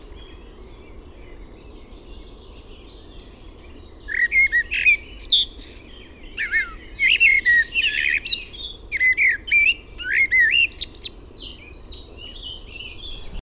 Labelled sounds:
Common Blackbird (Turdus merula)
- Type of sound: song